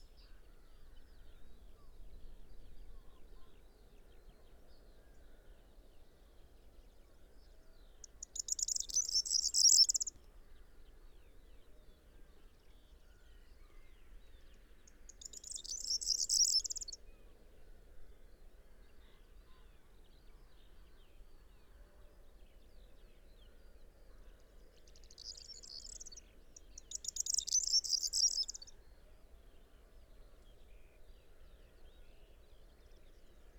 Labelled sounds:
Corn Bunting (Emberiza calandra)
- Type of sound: song